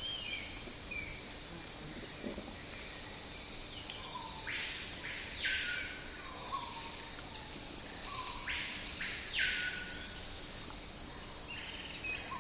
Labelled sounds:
Screaming Piha (Lipaugus vociferans)